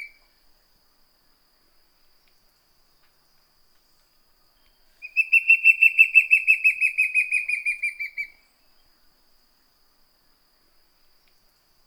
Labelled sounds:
Western Fire-eye (Pyriglena maura)
- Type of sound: song